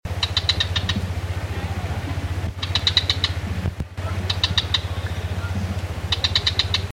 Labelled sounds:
White-bellied Redstart (Luscinia phaenicuroides)
- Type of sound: call
- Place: Doi Pha Hom Pok National Park, Fang, Chiang Mai, Thailand
- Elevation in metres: 1700
- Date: 2016-12-05 10:00